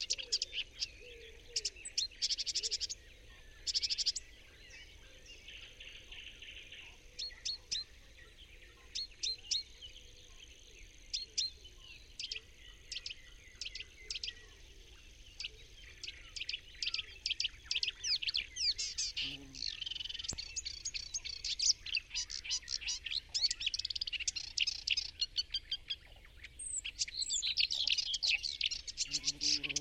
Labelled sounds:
Marsh Warbler (Acrocephalus palustris)
- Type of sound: song